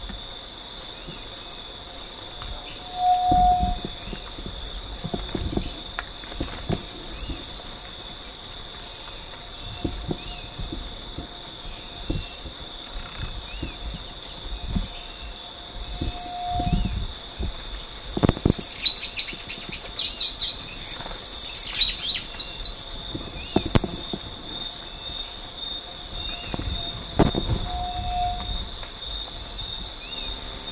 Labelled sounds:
Choco Brushfinch (Atlapetes crassus)
- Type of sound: song